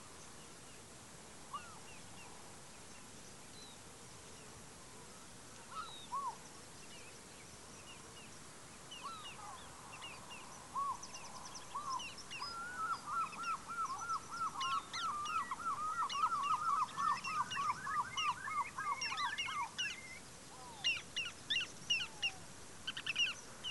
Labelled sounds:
Ruddy Turnstone (Arenaria interpres)
- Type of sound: flight call
- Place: Ballycotton, County Cork, Ireland
- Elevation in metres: 0
- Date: 2022-08-05 07:00